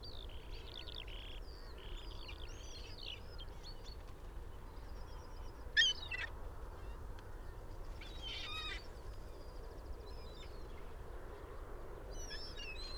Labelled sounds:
European Herring Gull (Larus argentatus)
- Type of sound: call, flight call
- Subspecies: argentatus
- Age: adult
- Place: Ryedale District (near West Lutton), North Yorkshire, England, United Kingdom
- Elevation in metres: 90
- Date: 2022-04-11 07:50
- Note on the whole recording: Herring gull call ... not edited ... background noise